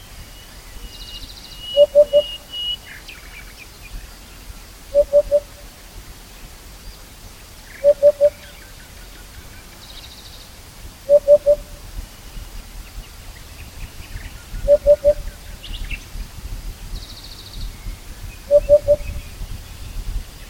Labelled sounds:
Eurasian Hoopoe (Upupa epops)
- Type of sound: song